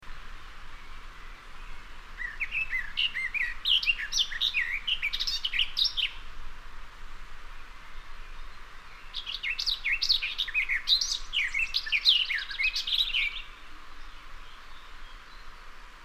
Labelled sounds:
Garden Warbler (Sylvia borin)
- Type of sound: song
- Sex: male
- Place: Karpacz, Dolnośląskie Voivodeship, Poland
- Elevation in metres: 650
- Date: 2013-05-16 08:00